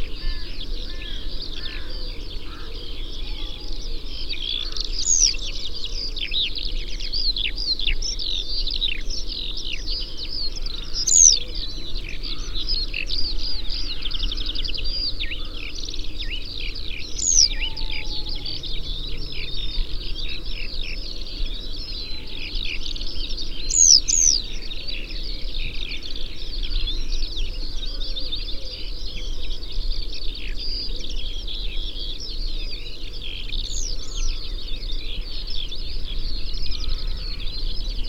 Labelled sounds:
Western Yellow Wagtail (Motacilla flava)
- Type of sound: call